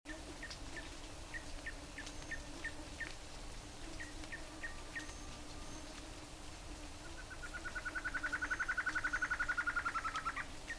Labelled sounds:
Amazonian Antshrike (Thamnophilus amazonicus)